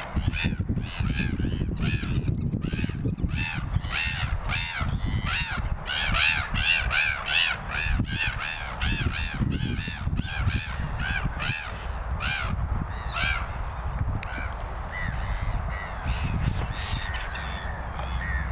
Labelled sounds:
Grey-headed Gull (Chroicocephalus cirrocephalus)
- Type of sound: call